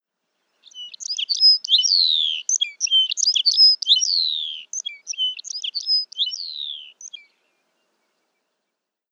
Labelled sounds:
Lapland Longspur (Calcarius lapponicus)
- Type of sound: song
- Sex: male
- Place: Stekenjokk, Lappland, Sweden
- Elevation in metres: 800
- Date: 2020-06-11 05:00
- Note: Edited (filtered) version of XC567567